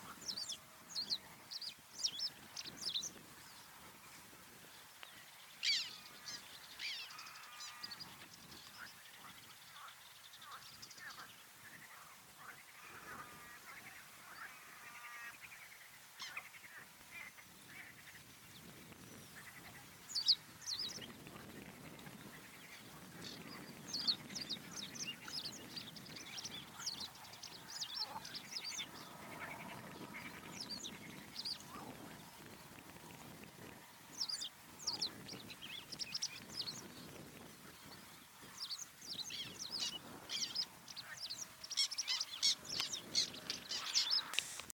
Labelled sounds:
White Wagtail (Motacilla alba)